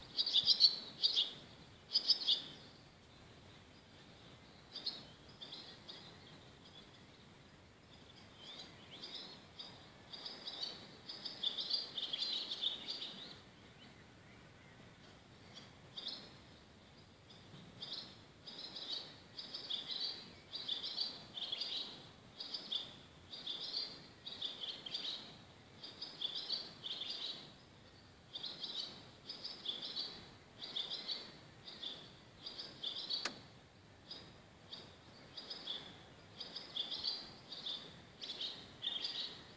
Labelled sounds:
Barn Swallow (Hirundo rustica)
- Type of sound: call